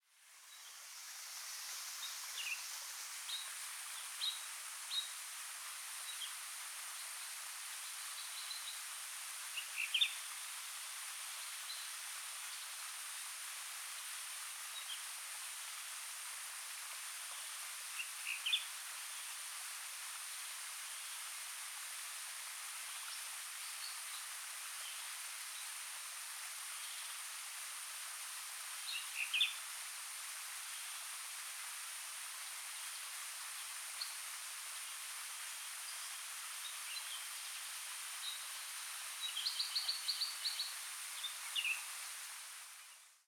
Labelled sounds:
Blue-winged Leafbird (Chloropsis moluccensis)
- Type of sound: subsong
- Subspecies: auropectus
- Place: Bokor National Park, road up to top, Kampot Province, Cambodia
- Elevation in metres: 750
- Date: 2022-10-01 07:30